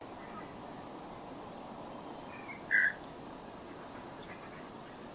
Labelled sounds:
Western Swamphen (Porphyrio porphyrio)
- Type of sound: call, nocturnal flight call
- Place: Casale Litta, Provincia di Varese, Lombardia, Italy
- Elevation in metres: 240
- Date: 2021-09-18 05:40